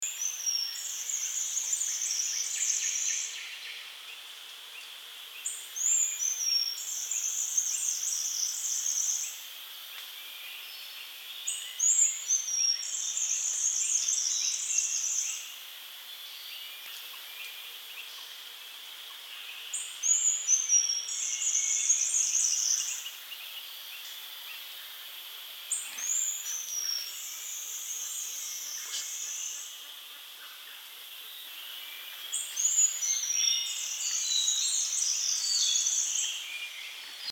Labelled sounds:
Loveridge's Sunbird (Cinnyris loveridgei)
- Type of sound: song
- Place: Uluguru Mts. Above Tegetero Mission, Tanzania
- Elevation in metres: 1350
- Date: 2017-10-12 10:20